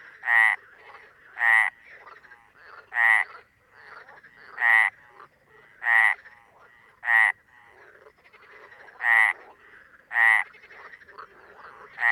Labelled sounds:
Mediterranean Tree Frog (Hyla meridionalis)
- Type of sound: advertisement call